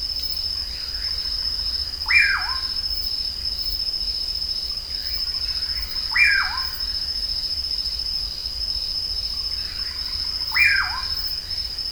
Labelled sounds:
Pauraque (Nyctidromus albicollis)
- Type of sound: song